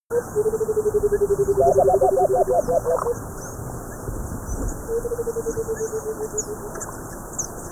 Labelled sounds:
White-browed Coucal (Centropus superciliosus)
- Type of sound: song
- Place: Kilombero river (sailing on the river), near Ifakara bridge, Ulanga, Morogoro Region, Tanzania
- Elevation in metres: 245
- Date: 2019-06-29 09:16